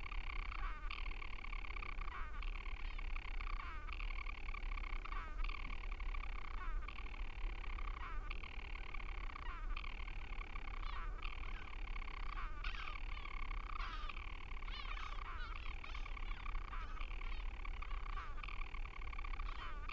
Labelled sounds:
European Storm Petrel (Hydrobates pelagicus)
- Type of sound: song